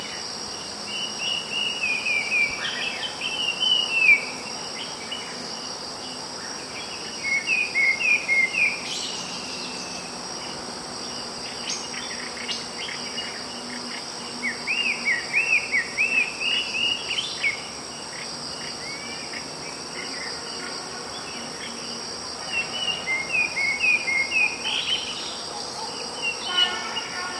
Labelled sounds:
Indian Blackbird (Turdus simillimus)
- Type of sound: song
- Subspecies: nigropileus
- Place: Lonavla, Pune, Maharashtra, India
- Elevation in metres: 600
- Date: 2011-08-07 06:00